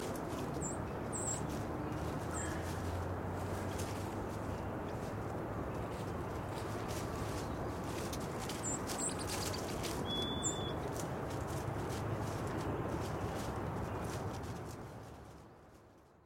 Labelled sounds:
White-throated Sparrow (Zonotrichia albicollis)
- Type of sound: call
- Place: Northern Woods in Central Park, New York City, New York, United States
- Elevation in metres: 10
- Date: 2018-06-02 09:00